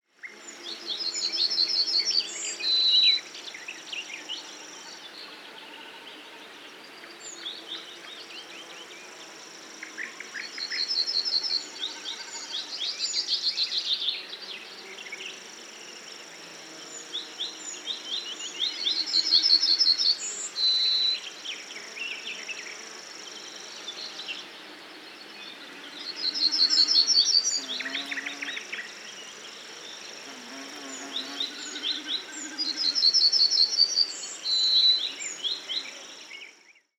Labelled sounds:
Yellowhammer (Emberiza citrinella)
- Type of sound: song
- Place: Sala Municipality, Västmanland County, Sweden
- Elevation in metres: 60
- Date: 2022-06-04 07:30